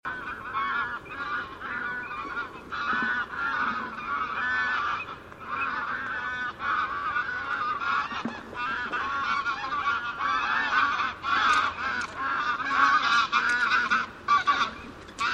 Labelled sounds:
Greylag Goose (Anser anser)
- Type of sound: call, flight call
- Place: Birieux, Ain, Auvergne-Rhône-Alpes, France
- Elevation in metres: 280
- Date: 2018-12-28 08:00